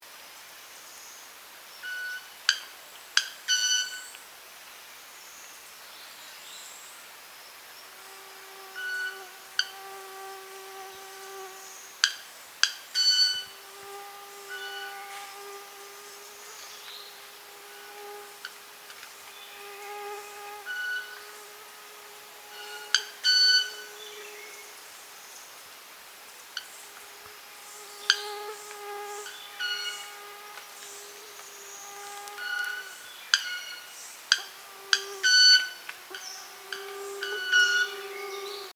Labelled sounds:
Club-winged Manakin (Machaeropterus deliciosus)
- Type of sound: song, wing trill
- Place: Milpe, Pichincha, Ecuador
- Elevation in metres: 1200
- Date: 2017-11-21 09:00